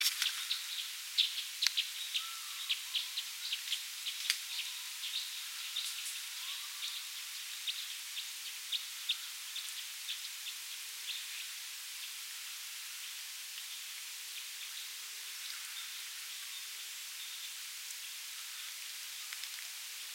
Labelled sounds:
Red Crossbill (Loxia curvirostra)
- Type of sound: call
- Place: Hochtaunuskreis (near Königstein im Taunus), Darmstadt, Hessen, Germany
- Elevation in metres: 750
- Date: 2016-10-27 17:00